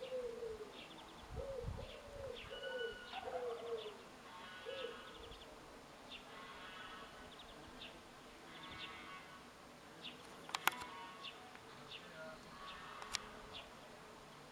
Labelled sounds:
Common Wood Pigeon (Columba palumbus)
- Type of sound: song